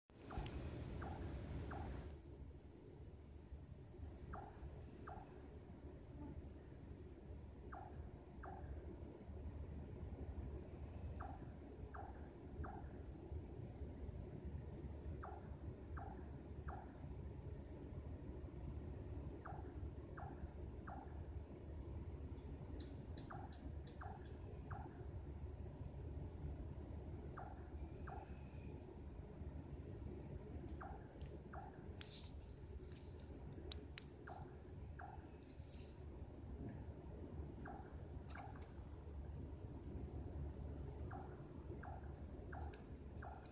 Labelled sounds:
Large-tailed Nightjar (Caprimulgus macrurus)
- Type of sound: call
- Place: IIT Guwahati Helipad (near Guwahati), Kamrup, Assam, India
- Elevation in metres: 60
- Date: 2019-03-05 21:30